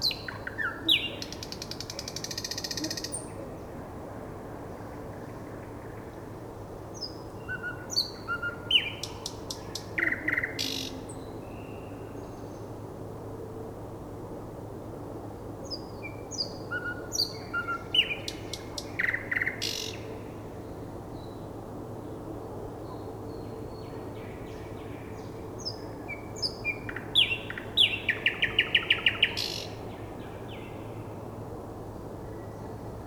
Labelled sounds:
Thrush Nightingale (Luscinia luscinia)
- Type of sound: song